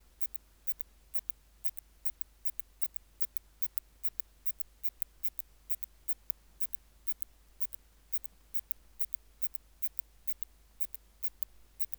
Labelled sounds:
Sickle-bearing Bush-cricket (Phaneroptera falcata)